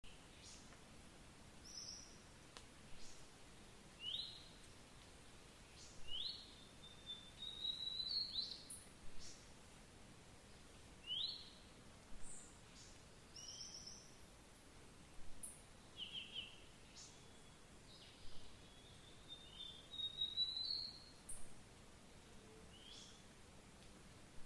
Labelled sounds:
Grey-and-gold Warbler (Myiothlypis fraseri)
- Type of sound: song
- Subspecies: fraseri
- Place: Loja, Ecuador
- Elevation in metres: 480
- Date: 2014-04-14 09:00